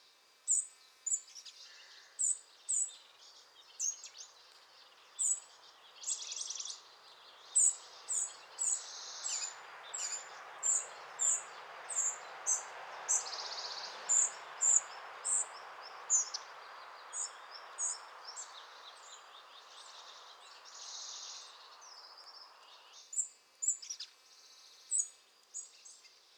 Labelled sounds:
Spotted Flycatcher (Muscicapa striata)
- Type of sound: resonant song, song
- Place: Fontainebleau, Seine-et-Marne, Île-de-France, France
- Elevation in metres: 130
- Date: 2020-05-18 06:00